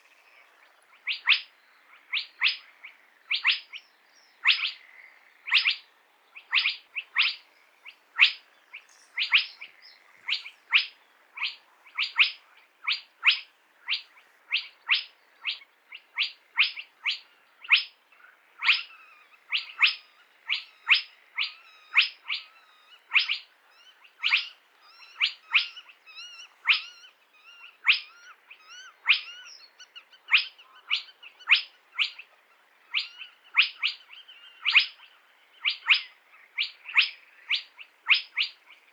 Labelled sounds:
Spotted Crake (Porzana porzana)
- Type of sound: song
- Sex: male
- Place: Bemmel, Lingewaard, Gelderland, Netherlands
- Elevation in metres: 10
- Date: 2018-05-27 04:16
- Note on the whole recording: Very Loud and Clear